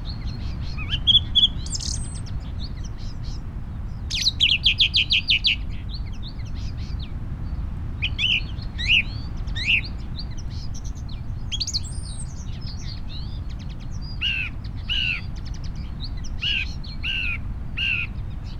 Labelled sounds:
Song Thrush (Turdus philomelos)
- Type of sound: song